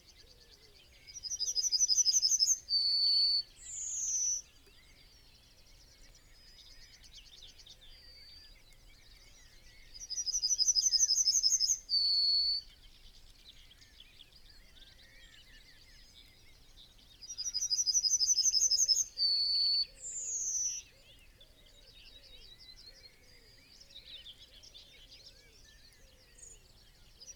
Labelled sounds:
Yellowhammer (Emberiza citrinella)
- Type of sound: song